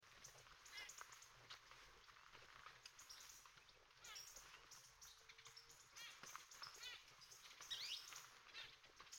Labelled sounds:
Black-vented Oriole (Icterus wagleri)
- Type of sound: call
- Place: San Agustín Tetlama, Temixco Municipality, Morelos, Mexico
- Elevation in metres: 1300
- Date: 2021-12-15 08:30